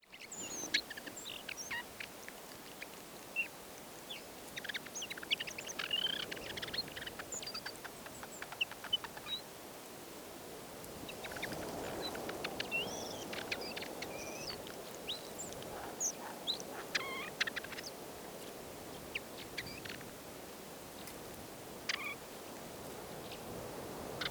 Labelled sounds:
Tristram's Warbler (Curruca deserticola)
- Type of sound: subsong
- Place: Ksar Ghilane, Douz, Kébili, Tunisia
- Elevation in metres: 220
- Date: 2016-02-16 08:30
- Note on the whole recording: Includes some mimicry, the most obvious one being of North African Chaffinch (call at 2:22.5 and 2:33, flight call at 2:51). High-pass filtered (250Hz, 6dB)